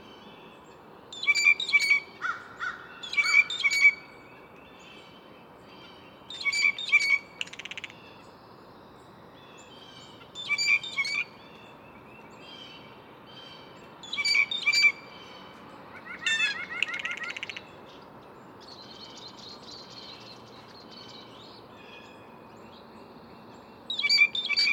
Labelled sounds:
Blue Jay (Cyanocitta cristata)
- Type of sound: call
- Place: Brookline, Hillsborough County, New Hampshire, United States
- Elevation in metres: 70
- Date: 2021-04-09 10:00
- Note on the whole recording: Blue Jay "Pump Handle" and rattles